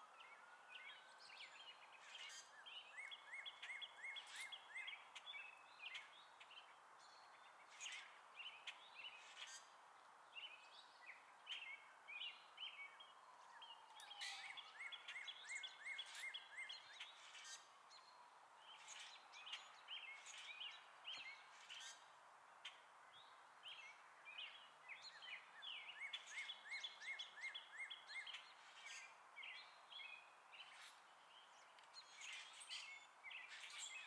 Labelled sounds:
Common Grackle (Quiscalus quiscula)
- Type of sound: call